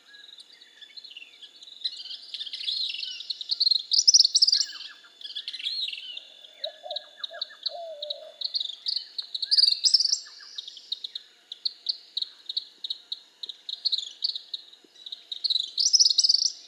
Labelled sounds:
Elf Owl (Micrathene whitneyi)
- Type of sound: call